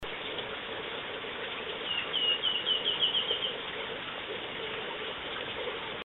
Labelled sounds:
Recurve-billed Bushbird (Clytoctantes alixii)
- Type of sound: song
- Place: Cuenca del Rio Lajas, Sierra de Perija, Venezuela
- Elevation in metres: 900
- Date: 2008-12-28 15:30